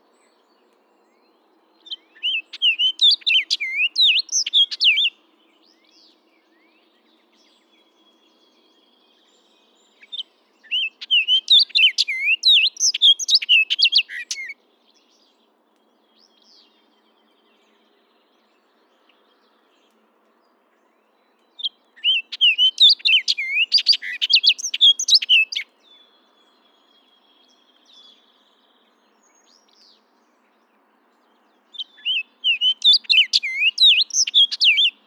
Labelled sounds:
Orchard Oriole (Icterus spurius)
- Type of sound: song